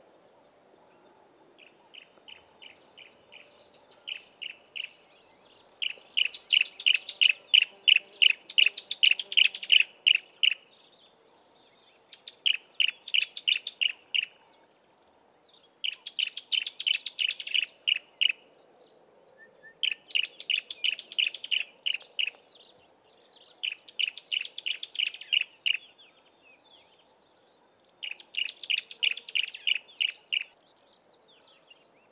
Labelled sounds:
Bar-throated Apalis (Apalis thoracica)
- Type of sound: duet
- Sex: female, male
- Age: adult
- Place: Makana Local Municipality, Western District, Eastern Cape, South Africa
- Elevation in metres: 650
- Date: 2021-10-24 08:00
- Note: A pair of apalises were dueting from bushes in a valley on a calm morning in springtime